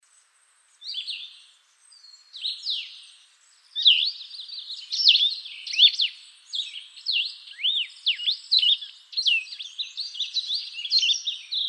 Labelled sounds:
Cassin's Vireo (Vireo cassinii)
- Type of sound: call, song
- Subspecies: cassinii
- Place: Stewart, British Columbia, Canada
- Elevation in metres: 20
- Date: 2014-06-22 14:18
- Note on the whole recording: 2nd recording of this individual, which is near the NW corner of its range; some useful calls after 1:02